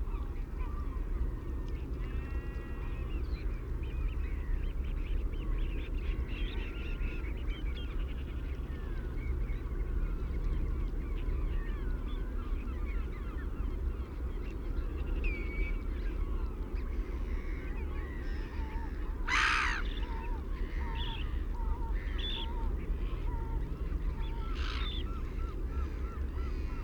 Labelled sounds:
Black-headed Gull (Chroicocephalus ridibundus)